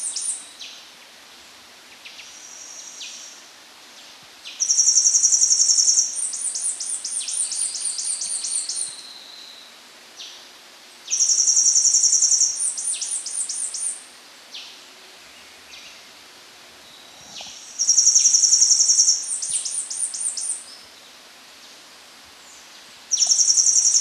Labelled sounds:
Temminck's Seedeater (Sporophila falcirostris)
- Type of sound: song